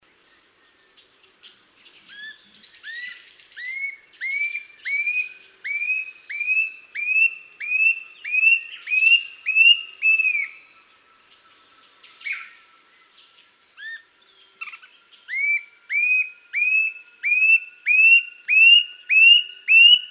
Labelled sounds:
Grey-hooded Attila (Attila rufus)
- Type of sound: call, song
- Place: Intervales State Park. Carmo road, Brazil
- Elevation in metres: 900
- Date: 2003-10-08 08:23
- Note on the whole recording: Humid forest. After whistled imitation. Song and two short calls